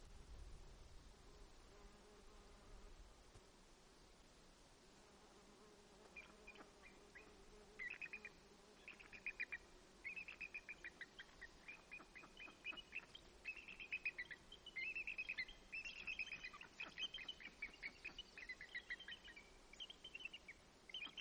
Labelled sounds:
Bald Eagle (Haliaeetus leucocephalus)
- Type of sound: call
- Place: Florence Creek Lake, Alaska, United States
- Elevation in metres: 255
- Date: 2018-06-29